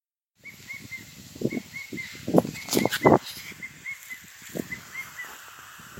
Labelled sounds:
California Quail (Callipepla californica)
- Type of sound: song
- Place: Aghione, Haute-Corse, Corse, France
- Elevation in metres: 60
- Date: 2019-05-14 16:30